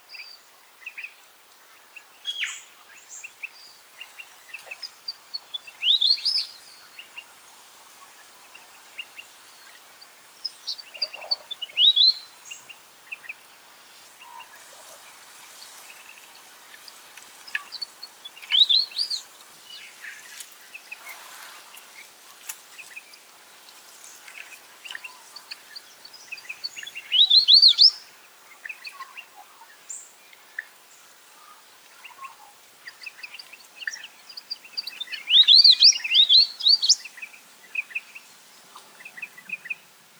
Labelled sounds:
Weebill (Smicrornis brevirostris)
- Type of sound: song